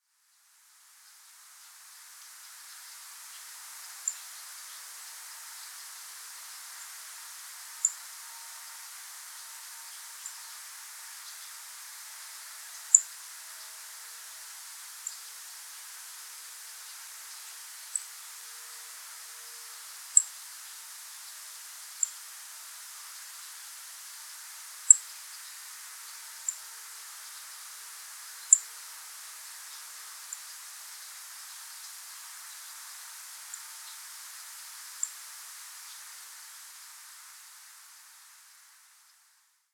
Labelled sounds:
Song Thrush (Turdus philomelos)
- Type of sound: flight call
- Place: Arnhem, Arnhem, Gelderland, Netherlands
- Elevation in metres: 10
- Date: 2018-09-26 06:24